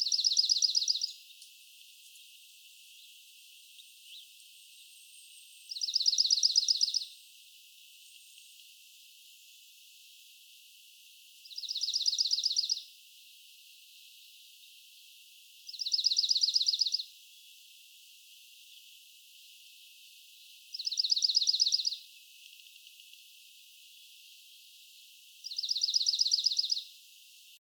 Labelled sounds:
Dark-eyed Junco (Junco hyemalis)
- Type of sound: song